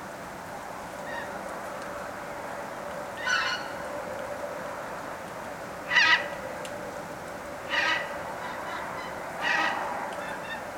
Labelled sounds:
Greater White-fronted Goose (Anser albifrons)
- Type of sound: nocturnal flight call